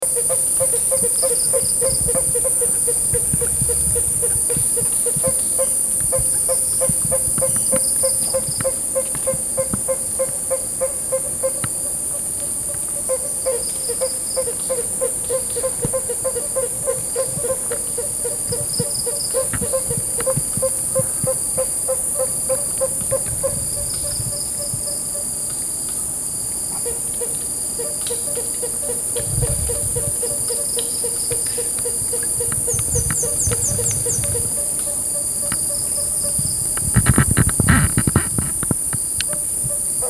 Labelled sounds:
Red-crowned Barbet (Psilopogon rafflesii)
- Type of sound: call
- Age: adult
- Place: Upper Pierce Reservoir Park, Singapore
- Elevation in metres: 40
- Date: 2022-02-19 18:30
- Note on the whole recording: 4-5 red-crowned barbets gathered at the top of some tall 15-20 metre trees on both sides of the road. They started to call at the same time, and this continued for 30 minutes or more